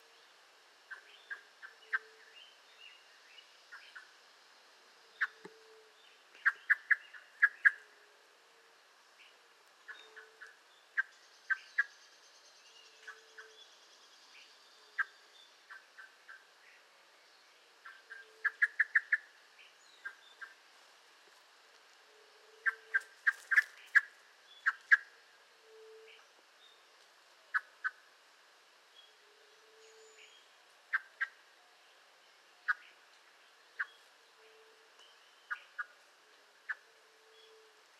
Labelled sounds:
Rufous-backed Thrush (Turdus rufopalliatus)